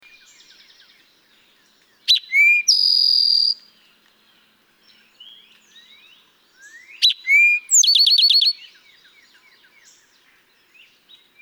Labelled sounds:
Eastern Towhee (Pipilo erythrophthalmus)
- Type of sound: dawn song
- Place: Elsen's Hill, DuPage County, Illinois, United States
- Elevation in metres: 240
- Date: 2020-07-24 05:25